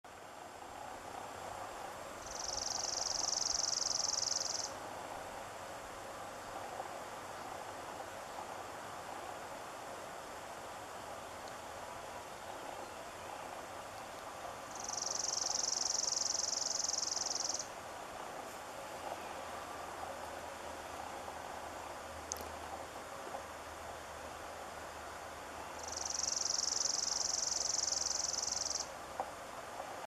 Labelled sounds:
Chipping Sparrow (Spizella passerina)
- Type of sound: song
- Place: Midville Branch, Lunenburg County, Nova Scotia, Canada
- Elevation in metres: 80
- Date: 2018-05-16 01:00
- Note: My first reaction to hearing this song was that it didn't sound like the Dark-eyed Junco, and if a Chipping Sparrow, it sounded unusual, more dry. Did not see the bird in question, obviously. So it's a mystery. The song moved around, and bird sang from several areas, repeating the circuit several times...singing from mid-story, not the tree tops...seeming to come at times from maybe 8-10 ft off the ground only. Compared this sonogram with the recordings here for Spizella passerina, and found a few which were comparable, though most were at a more expanded range than my recording here. The compression in my recording makes it sound somewhat like Helmitheros vermivorum in range (4-7 kHz)...and this compression gives it a "drier" sound than seems to be typically found with Spizella passerina? (I'm putting it down as Spizella passerina, as I was able to spot one at the same location a few days later)